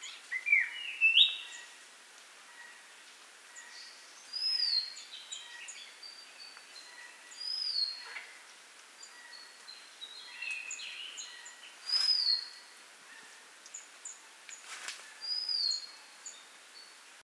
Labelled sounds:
Spot-throat (Modulatrix stictigula)